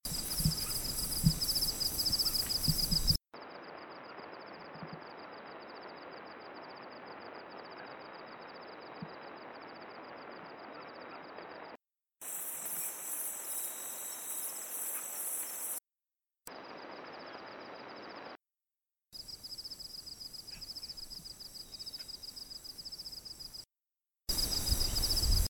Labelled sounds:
Spotless Crake (Zapornia tabuensis)
- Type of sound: call
- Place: Nusemetu conservation area, Vanuatu
- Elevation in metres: 240
- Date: 2020-10-17 20:01
- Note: Anyone knowledgeable in Crakes can review this? Recorded in Nusemetu Conservation Area where Spotless Crakes were observed by locals. Calls coming from ground level at least two birds answering to each other at times from bush near a small muddy pond. Upon hearing the first whistles, I used Spotless Crake recordings as playback and the birds were answering to those calls sometimes. No bird seen. We are not totally sure about the ID and could not find any expert who would review the recording, but we think this is Spotless Crake as the only other bird whistling at night would be the Buff-banded Rail, which whistles somehow differently. The recording is a compilation of individual calls recorded from at least two directions in the span of maybe 20 minutes and they would be very hard to identify in the original recording, which is why I concatenated them